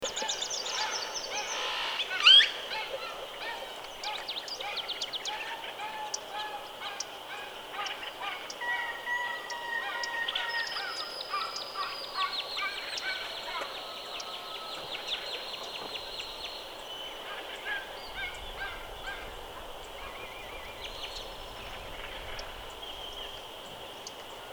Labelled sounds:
Great-tailed Grackle (Quiscalus mexicanus)
- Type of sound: call
- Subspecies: mexicanus
- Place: northeast of San Cristobal de las Casas, Chiapas, Mexico
- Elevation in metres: 2800
- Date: 2015-03-19 16:04